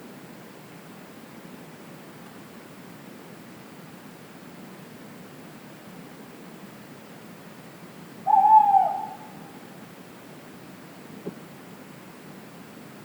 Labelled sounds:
Tawny Owl (Strix aluco)